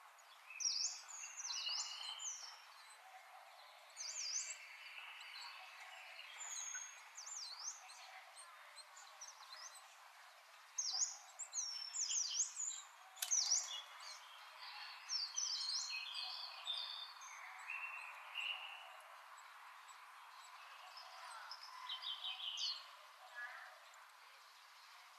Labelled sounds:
Yellow-browed Warbler (Phylloscopus inornatus)